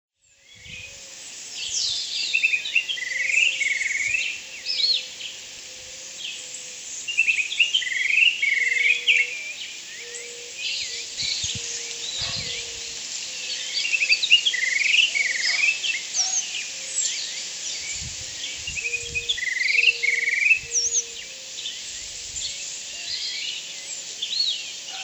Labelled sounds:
Grey Trembler (Cinclocerthia gutturalis)
- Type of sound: song
- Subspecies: macrorhyncha
- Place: Gros Islet, St Lucia
- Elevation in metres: 30
- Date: 2018-06-03 09:30